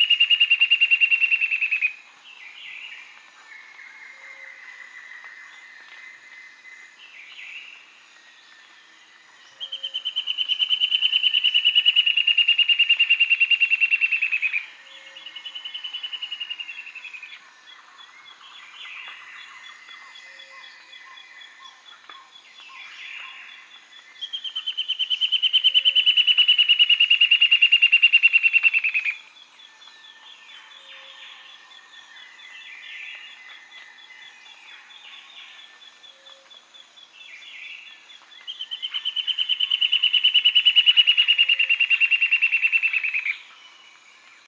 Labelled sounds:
White-browed Antbird (Myrmoborus leucophrys)
- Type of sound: song